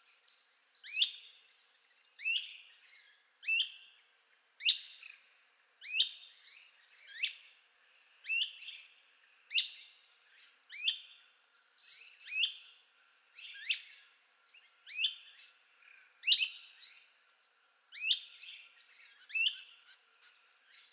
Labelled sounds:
Nutting's Flycatcher (Myiarchus nuttingi)
- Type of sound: dawn song